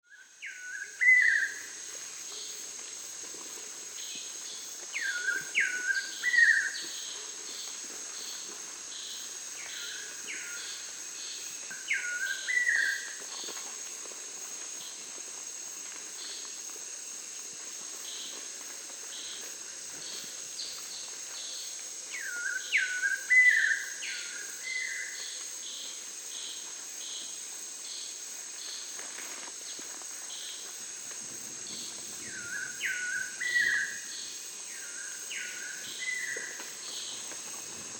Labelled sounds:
Western Bearded Greenbul (Criniger barbatus)
- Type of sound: song
- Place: Ankasa NR, Ghana
- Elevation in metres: 100
- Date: 2017-11-08 16:37